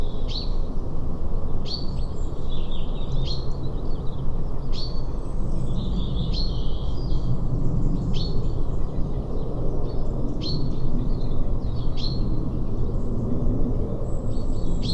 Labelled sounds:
Common Chaffinch (Fringilla coelebs)
- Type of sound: call
- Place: Copper Lane, Meath, County Meath, Ireland
- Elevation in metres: 90
- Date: 2022-09-15 07:00